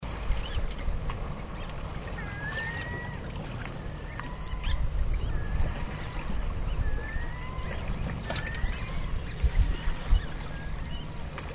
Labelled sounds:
Surfbird (Calidris virgata)
- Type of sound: call
- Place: Victoria Golf Course, Oak Bay, Vancouver Island, BC, Canada
- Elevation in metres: 0
- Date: 2013-12-24 14:00
- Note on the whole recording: Not great recording of intermittent whistled calls from a flock of Surfbirds that also contained a few Black Turnstones; a few Black Turnstone calls are in the recording. Ocean noise in foreground